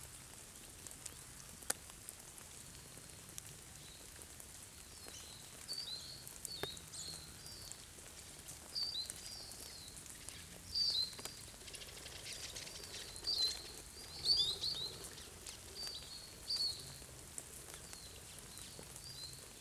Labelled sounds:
Eurasian Siskin (Spinus spinus)
- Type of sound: flight call
- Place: Kabansky District, Buryatiya Republits, Russian Federation
- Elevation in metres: 460
- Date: 2019-06-21 05:00